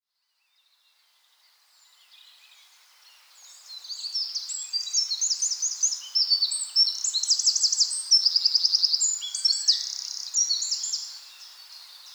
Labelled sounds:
Eurasian Wren (Troglodytes troglodytes)
- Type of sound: song
- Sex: male
- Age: adult
- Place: Noorderbroek, Westendorp, Netherlands
- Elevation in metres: 30
- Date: 2024-03-21 09:56